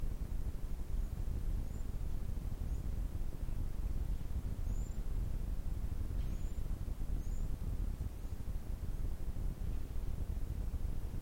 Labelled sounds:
Blue Waxbill (Uraeginthus angolensis)
- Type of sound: call, song
- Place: Mfuwe Area, South Luangwa National Park, Zambia
- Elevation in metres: 550
- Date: 2014-07-26 09:30